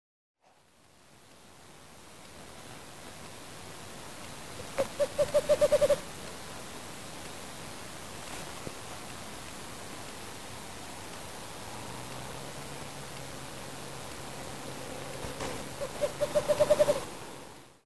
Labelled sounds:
Western Screech Owl (Megascops kennicottii)
- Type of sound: song
- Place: Rancho Santa Margarita, Orange County, California, United States
- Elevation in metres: 340
- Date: 2015-12-03 16:30
- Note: I noted a large broken branch off an Oak tree at the back end of the park which created a tree hollow. As I was walking by I caught the two eyes of a Western Screech Owl peer out of its lair. It was only for a moment and it sunk below eye level. This is a sound recording made on a Samsung Note 3. Background traffic noise was compressed by grabbing the noise floor off the entire file and minimizing as best as possible without much integrity loss